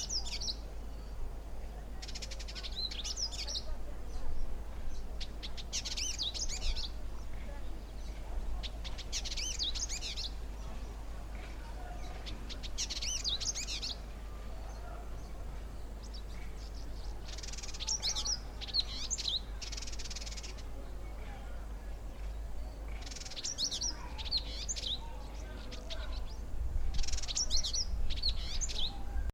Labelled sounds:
Village Indigobird (Vidua chalybeata)